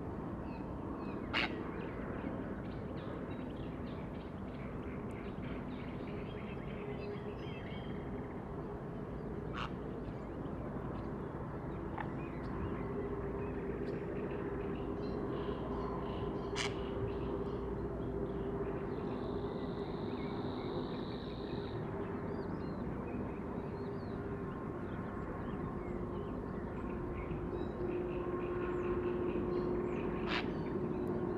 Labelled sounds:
Grey Heron (Ardea cinerea)
- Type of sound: call
- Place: Mykolaiv, Mykolaivs'kyi district, Lviv Oblast, Ukraine
- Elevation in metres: 280
- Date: 2023-05-08 21:00